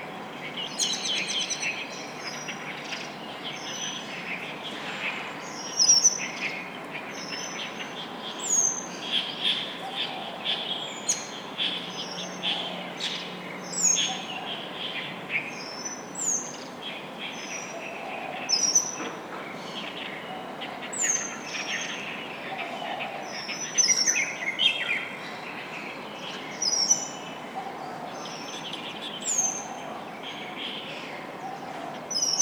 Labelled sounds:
Chinese Blackbird (Turdus mandarinus)